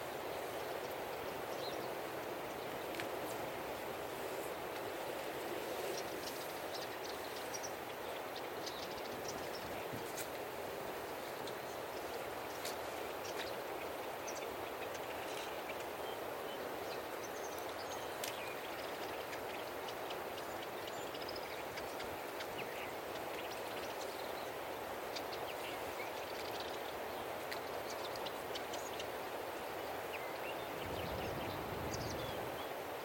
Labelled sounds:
Rüppell's Warbler (Curruca ruppeli)
- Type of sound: call, song
- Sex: male
- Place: Saintes-Maries-de-la-Mer, Bouches-du-Rhône, Provence-Alpes-Côte d'Azur, France
- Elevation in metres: 0
- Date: 2019-04-06 12:00